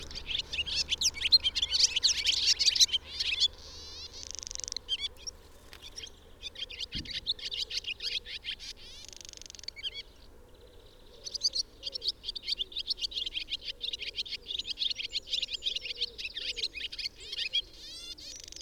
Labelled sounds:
Barn Swallow (Hirundo rustica)
- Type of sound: song
- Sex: male
- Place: Ryedale District (near Helperthorpe), North Yorkshire, England, United Kingdom
- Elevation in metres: 80
- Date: 2014-08-04 06:20